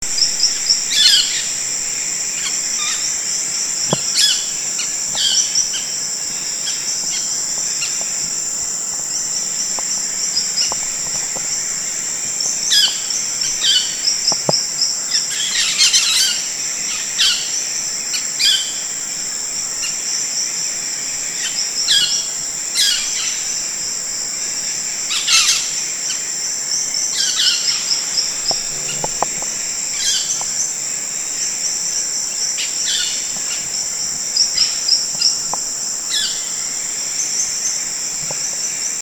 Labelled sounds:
Santarem Parakeet (Pyrrhura amazonum)
- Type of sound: call
- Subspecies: snethlageae
- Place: Cujubim, Rondônia, Brazil
- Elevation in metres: 110
- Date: 2014-11-05 07:00
- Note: FCF1217 - Fonoteca Casa da Floresta